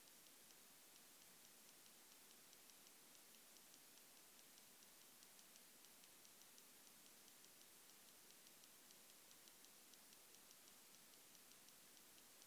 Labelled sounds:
Yellow Rail (Coturnicops noveboracensis)
- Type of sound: song